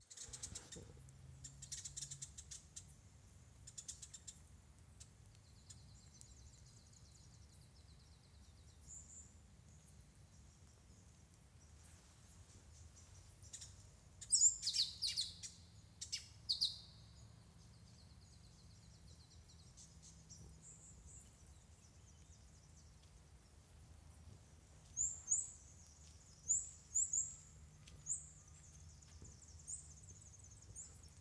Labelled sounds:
New Holland Honeyeater (Phylidonyris novaehollandiae)
- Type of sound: alarm call, call
- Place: Latrobe, Latrobe Council, Tasmania, Australia
- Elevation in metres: 20
- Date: 2017-04-08 17:30